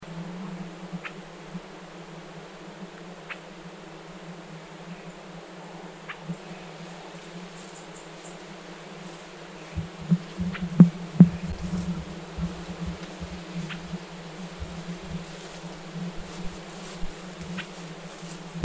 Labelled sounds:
Diademed Tanager (Stephanophorus diadematus)
- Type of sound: call
- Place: Serra do Lopo, Extrema, Minas Gerais State, Brazil
- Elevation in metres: 1600
- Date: 2013-03-29 10:30